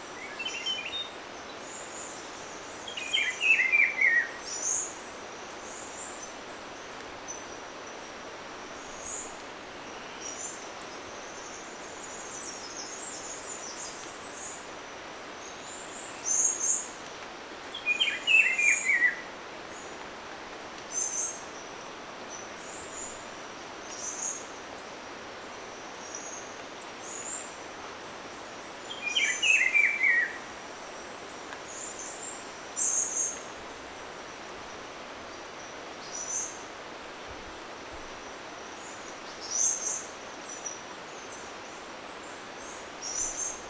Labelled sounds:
Black-billed Peppershrike (Cyclarhis nigrirostris)
- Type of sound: song